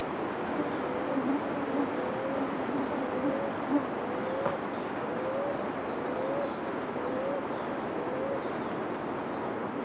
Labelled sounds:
Tanna Fruit Dove (Ptilinopus tannensis)
- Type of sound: call
- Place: Cook's Bay lower northern river plantation, Vanuatu
- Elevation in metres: 17
- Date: 2020-12-11 16:05